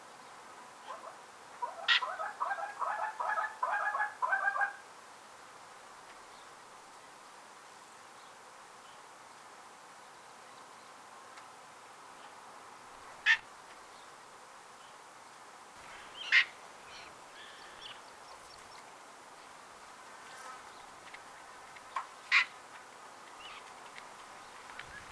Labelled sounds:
Southern Black Korhaan (Afrotis afra)
- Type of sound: call